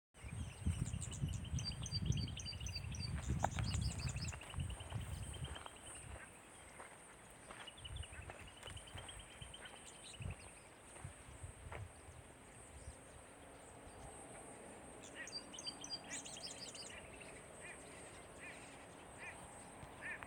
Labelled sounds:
Red-fronted Prinia (Prinia rufifrons)
- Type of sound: call
- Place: Oldoinyo Sambu, Arusha, Tanzania
- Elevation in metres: 1400
- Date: 2020-02-08 12:32